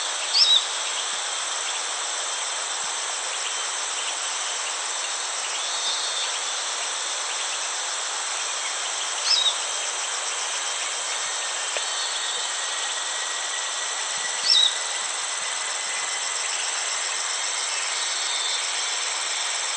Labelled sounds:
Red-throated Sunbird (Anthreptes rhodolaemus)